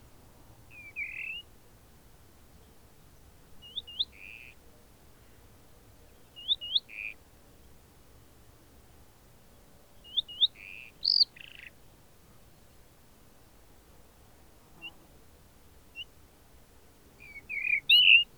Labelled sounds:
Common Rock Thrush (Monticola saxatilis)
- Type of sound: song
- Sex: male
- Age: adult
- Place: Sierra Norte (near Rascafría), Madrid, Community of Madrid, Spain
- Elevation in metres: 1930
- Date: 2020-06-19 08:00
- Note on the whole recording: Macho adulto cantando desde posadero. Ave realiza su canto desde lo alto de un farallón rocoso, el hábitat está compuesto por pastizales de montaña salpicados de matorrales de Piorno serrano (Cytisus oromediterraneus ) y Cambroño ( Adenocarpus hispanicus) a 1950 metros de altitud aproximadamente. Se ha reducido el intervalo de tiempo entre las frases de la canción. Edición de audio: Reducción de ruido con Audacity